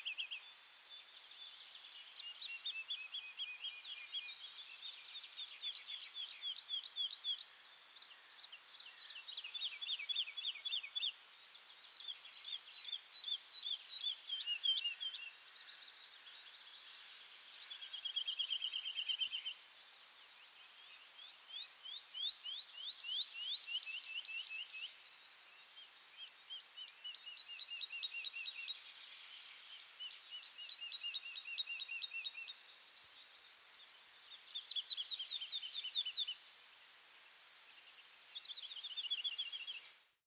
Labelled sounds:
Woodlark (Lullula arborea)
- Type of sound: song